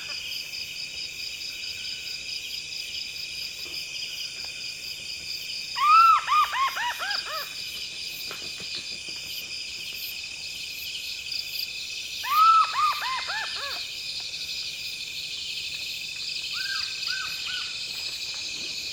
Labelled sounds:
Moluccan Owlet-nightjar (Aegotheles crinifrons)